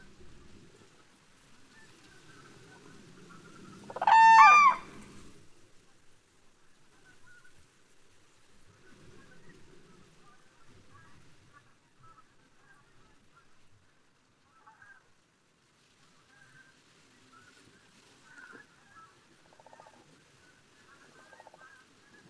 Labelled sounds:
Common Crane (Grus grus)